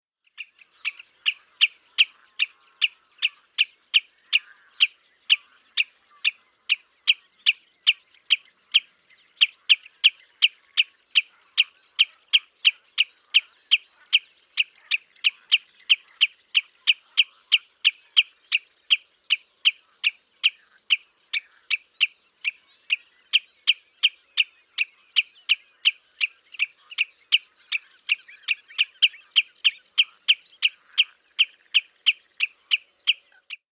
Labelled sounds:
Common Redshank (Tringa totanus)
- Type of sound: alarm call
- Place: Uitkerkse polders, West-Vlaanderen, Belgium
- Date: 2009-05-21 07:30